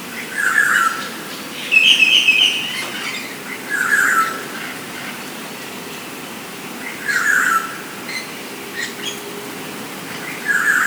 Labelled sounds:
Olive-backed Oriole (Oriolus sagittatus)
- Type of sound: call